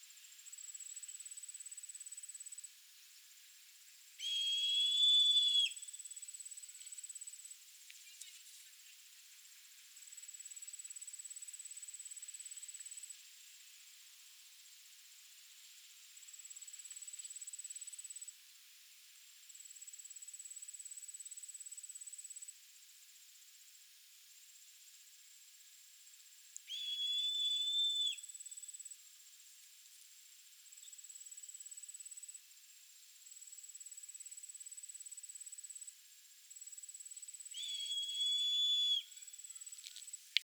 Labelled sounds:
Swainson's Hawk (Buteo swainsoni)
- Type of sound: call